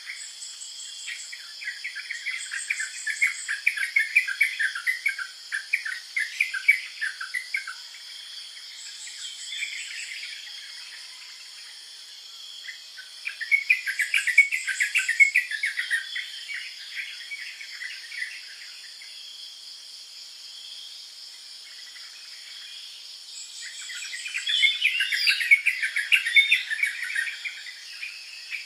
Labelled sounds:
Yellow-vented Bulbul (Pycnonotus goiavier)
- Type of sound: song